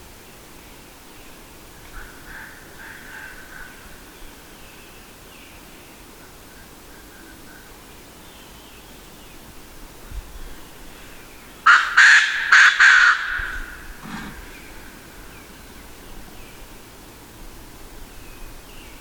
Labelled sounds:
Koklass Pheasant (Pucrasia macrolopha)
- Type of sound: call